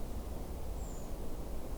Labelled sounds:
Redwing (Turdus iliacus)
- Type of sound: nocturnal flight call
- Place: Great Britain (near Huddersfield), West Yorkshire, England, United Kingdom
- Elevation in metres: 150
- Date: 2021-03-23 03:34